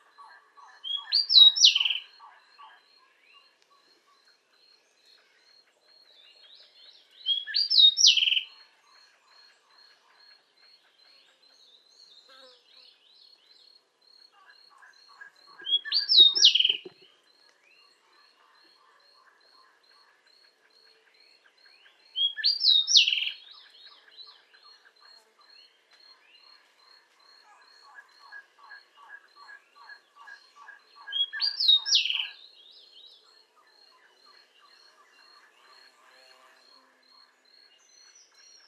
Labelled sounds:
Happy Wren (Pheugopedius felix)
- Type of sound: song